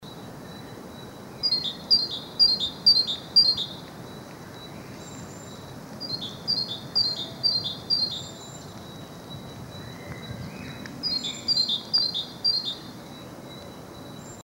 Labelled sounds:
Great Tit (Parus major)
- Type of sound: song
- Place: Dyrehaven, Denmark
- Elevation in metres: 5
- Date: 1982-05-07